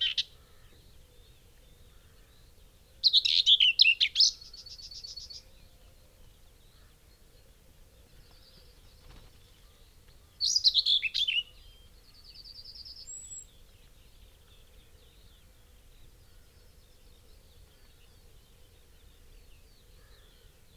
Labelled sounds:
Common Whitethroat (Curruca communis)